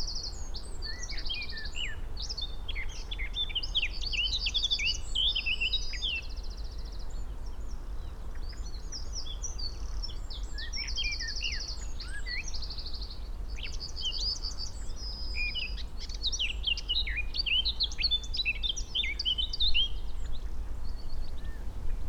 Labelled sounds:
Eurasian Blackcap (Sylvia atricapilla)
- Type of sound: song